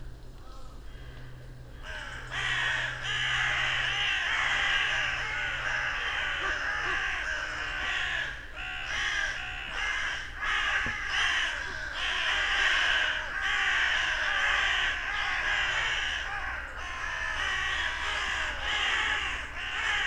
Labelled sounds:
Carrion Crow (Corvus corone)
- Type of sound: alarm call, call
- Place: Galez, Hautes-Pyrénées, Occitanie, France
- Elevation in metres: 460
- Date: 2019-11-15 12:16